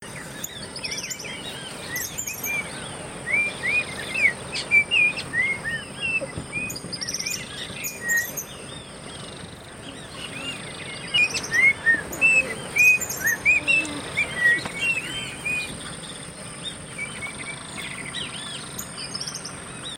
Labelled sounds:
Yellow-backed Oriole (Icterus chrysater)
- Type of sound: song
- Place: Barinas, Barinas, Venezuela
- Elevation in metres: 120
- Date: 2010-02-07 09:30